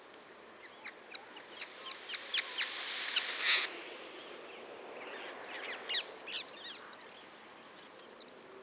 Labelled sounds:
Rose-ringed Parakeet (Psittacula krameri)
- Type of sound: call, flight call
- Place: Gif-sur-Yvette, Essonne, Île-de-France, France
- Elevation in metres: 70
- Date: 2020-11-28 17:00